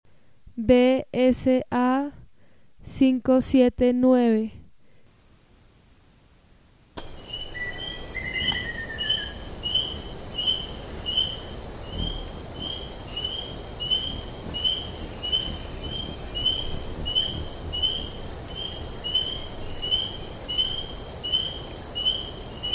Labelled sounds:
Black-faced Antthrush (Formicarius analis)
- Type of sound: song
- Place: PNN Tamá, san Isidro Finca don Pablo Contreras, Colombia
- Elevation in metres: 1150
- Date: 1999-09-21